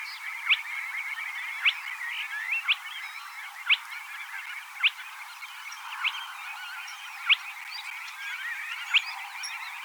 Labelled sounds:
Spotted Crake (Porzana porzana)
- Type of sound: song
- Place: De Ronde Venen (near Waverveen), De Ronde Venen, Utrecht, Netherlands
- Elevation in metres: -10
- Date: 2017-04-05 20:48